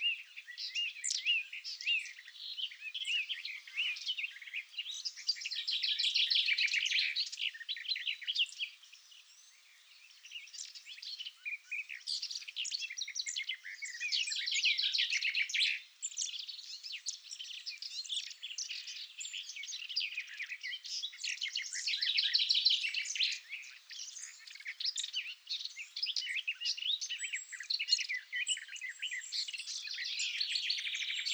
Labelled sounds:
Common Chaffinch (Fringilla coelebs)